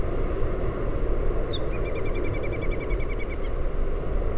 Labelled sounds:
Little Grebe (Tachybaptus ruficollis)
- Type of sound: nocturnal flight call
- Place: Tacumshin Lake (East End), County Wexford, Ireland
- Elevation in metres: 0
- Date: 2022-08-01 01:30